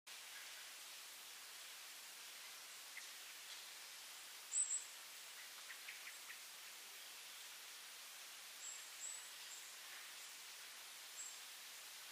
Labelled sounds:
Common Firecrest (Regulus ignicapilla)
- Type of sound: call, song
- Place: cerca de galaroza, huelva, andalucía, Spain
- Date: 2015-10-21